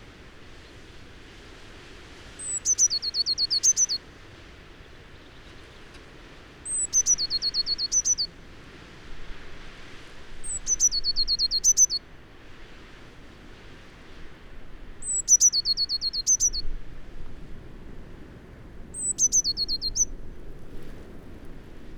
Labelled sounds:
Eurasian Blue Tit (Cyanistes caeruleus)
- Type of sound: call